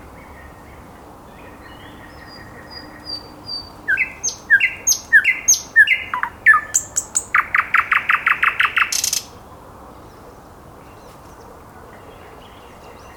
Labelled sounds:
Thrush Nightingale (Luscinia luscinia)
- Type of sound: song